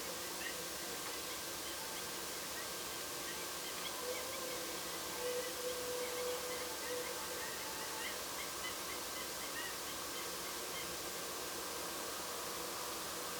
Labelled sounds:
Black-winged Stilt (Himantopus himantopus)
- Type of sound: nocturnal flight call
- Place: Premià de Mar, Spain
- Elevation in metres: 0
- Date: 2021-04-25 00:30